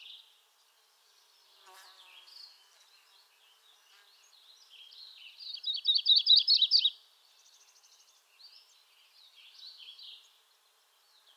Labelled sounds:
Audubon's Warbler (Setophaga auduboni)
- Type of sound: song